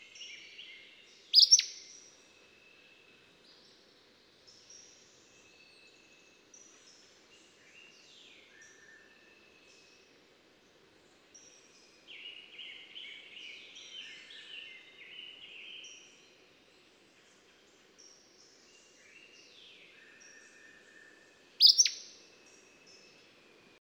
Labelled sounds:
Acadian Flycatcher (Empidonax virescens)